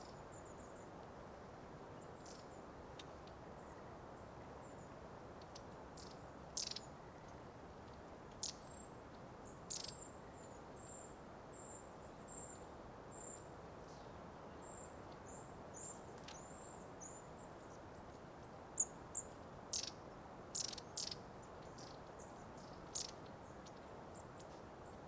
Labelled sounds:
Long-tailed Tit (Aegithalos caudatus)